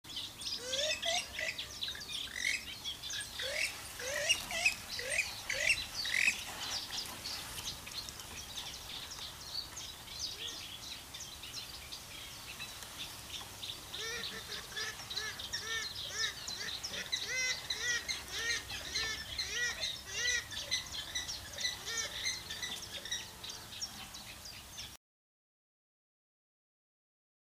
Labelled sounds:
Western Swamphen (Porphyrio porphyrio)
- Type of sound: call
- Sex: female, male
- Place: brazo del este, sevilla, andalucía, Spain
- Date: 2016-01-22
- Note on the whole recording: parte 2 de 2. Grabación tomada mediante audiotrampeo a lo largo de una mañana en un carrizal. Cortes de los reclamos de varias parejas de calamón al relacionarse. El ecosistema consiste en una serie de campos de arroz irrigados por acequias y canales que forman meandros y charcas y tienen gran cantidad de vegetación riparia. Es en estos últimos donde se encuentra la mayor cantidad de especies de aves. También hay algunos valdíos y almajares